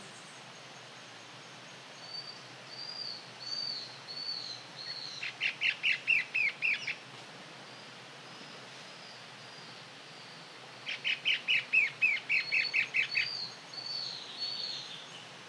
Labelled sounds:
Silvery-flanked Antwren (Myrmotherula luctuosa)